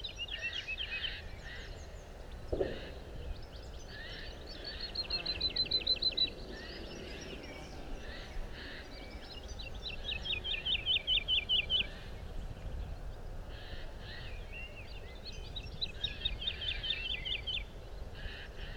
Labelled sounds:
Woodlark (Lullula arborea)
- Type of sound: song